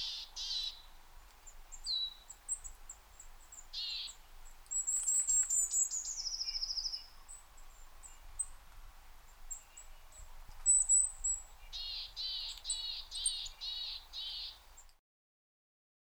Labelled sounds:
Coal Tit (Periparus ater)
- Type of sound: call